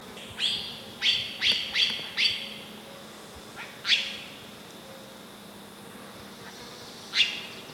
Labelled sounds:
Unicolored Jay (Aphelocoma unicolor)
- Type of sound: call
- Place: Lagos de Montebello, Chiapas, Mexico
- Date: 2003-04-12 11:15
- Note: ID certainty 100%. (Archiv. tape 166 side A track 25 seq. A)